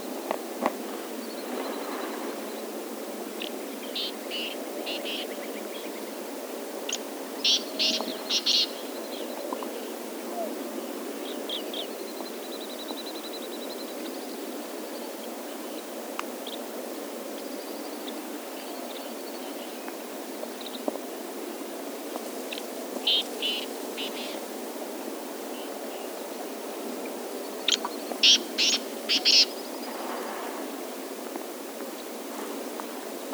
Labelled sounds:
Black Francolin (Francolinus francolinus)
- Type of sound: song